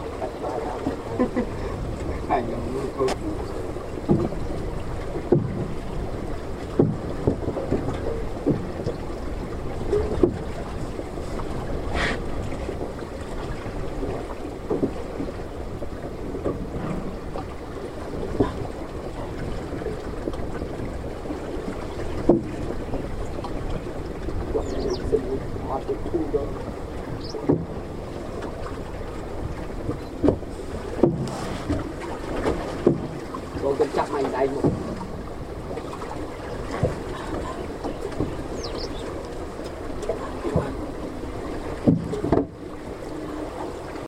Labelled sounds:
Mekong Wagtail (Motacilla samveasnae)
- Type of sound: call